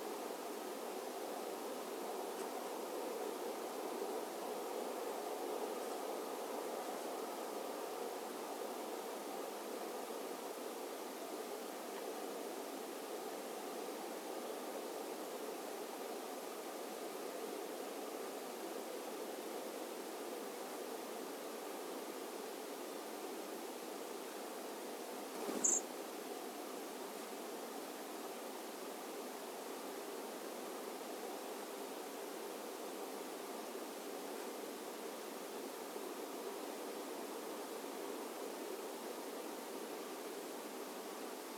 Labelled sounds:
Common Blackbird (Turdus merula)